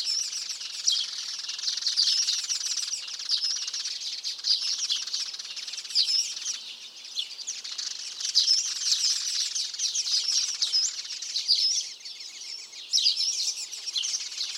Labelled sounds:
Spanish Sparrow (Passer hispaniolensis)